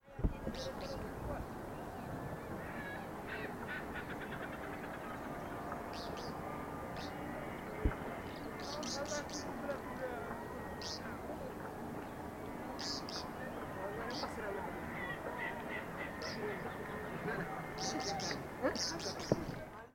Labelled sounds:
Rüppell's Black Chat (Myrmecocichla melaena)
- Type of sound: call
- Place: Asheton Maryam Monastery, North Wello, Amhara, Ethiopia
- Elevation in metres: 3100
- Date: 2019-04-08 09:30
- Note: Demonstrative and noisy bird on high cliffs above path to monastery. Also Erkel's Francolins calling faintly